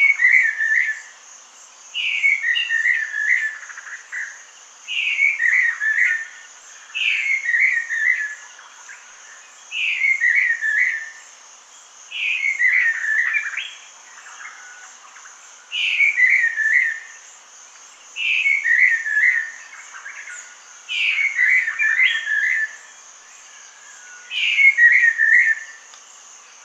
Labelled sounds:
Red-capped Robin-Chat (Cossypha natalensis)
- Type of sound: song